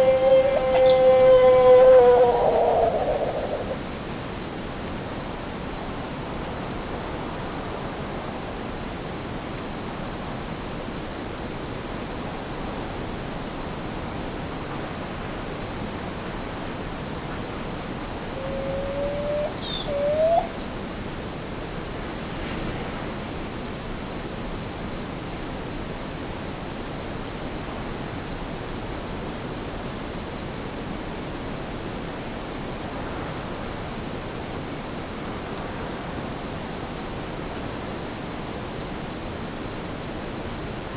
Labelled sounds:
Magenta Petrel (Pterodroma magentae)
- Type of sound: flight call